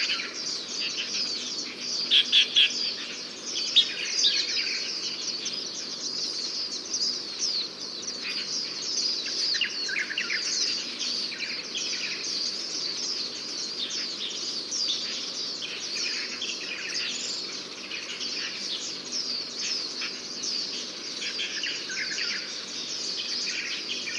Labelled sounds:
Light-vented Bulbul (Pycnonotus sinensis)